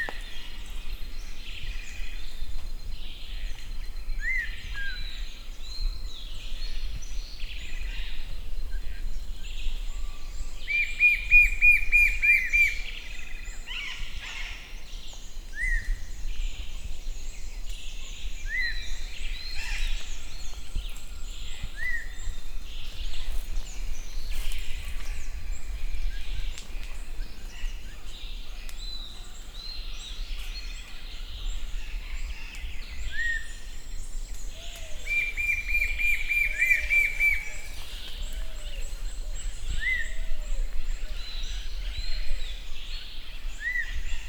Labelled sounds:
Large-headed Flatbill (Ramphotrigon megacephalum)
- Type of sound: call